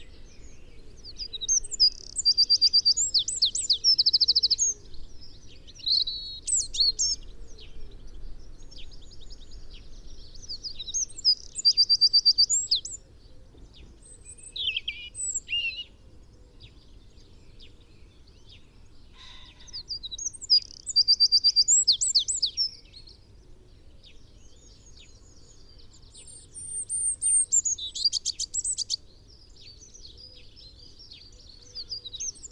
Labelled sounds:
European Robin (Erithacus rubecula)